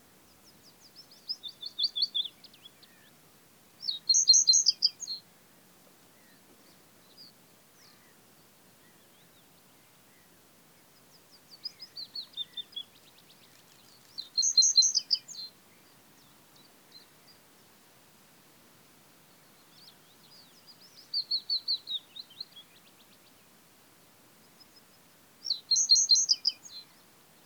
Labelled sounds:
Common Reed Bunting (Emberiza schoeniclus)
- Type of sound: song